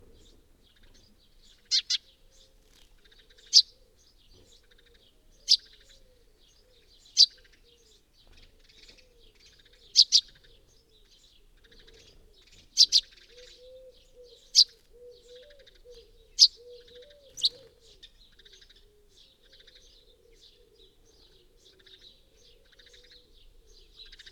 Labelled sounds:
Eurasian Tree Sparrow (Passer montanus)
- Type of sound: call
- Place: Ryedale District (near Helperthorpe), North Yorkshire, England, United Kingdom
- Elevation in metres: 80
- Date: 2014-07-14 06:23
- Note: Tree sparrow calls ... not filtered ... parabolic ... recorded close to nest